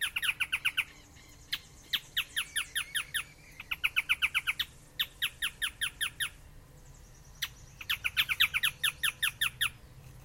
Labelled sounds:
Ochre-flanked Tapaculo (Eugralla paradoxa)